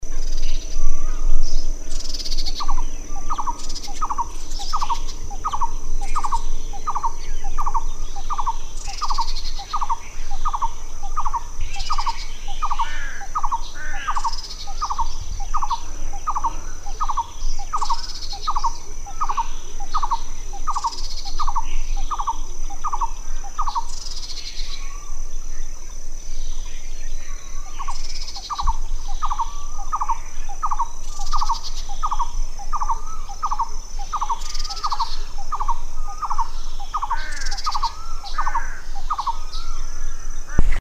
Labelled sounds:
Common Iora (Aegithina tiphia)
- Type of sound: call
- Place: Nameri National Park, Assam, India
- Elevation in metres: 100
- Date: 2011-04-24 07:30
- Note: mobbing a Barred Owlet